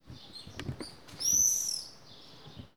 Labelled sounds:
Common Swift (Apus apus)
- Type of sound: flight call
- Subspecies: apus
- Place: Castro Verde, Castro Verde, Beja, Portugal
- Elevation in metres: 240
- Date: 2020-06-21 08:30